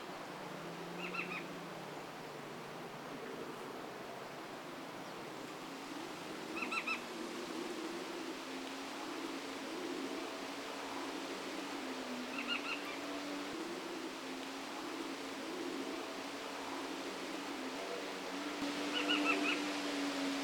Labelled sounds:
Eurasian Golden Oriole (Oriolus oriolus)
- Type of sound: call
- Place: Bernissart, Hainaut, Wallonie, Belgium
- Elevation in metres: 30
- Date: 2017-08-19 16:00